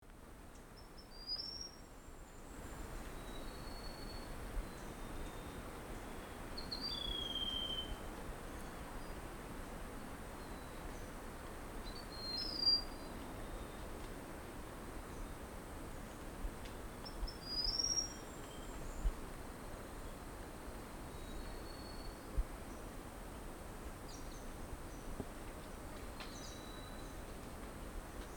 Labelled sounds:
Mountain Tailorbird (Phyllergates cucullatus)
- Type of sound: song
- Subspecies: cucullatus
- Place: Bedugul, Tabanan, Bali, Indonesia
- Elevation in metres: 1400
- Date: 2014-10-27 09:30